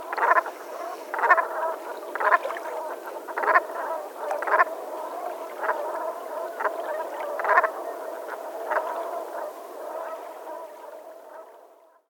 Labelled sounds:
Brant Goose (Branta bernicla)
- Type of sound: call
- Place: Gujan-Mestras, Gironde, Nouvelle-Aquitaine, France
- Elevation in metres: 0
- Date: 2021-10-15 12:30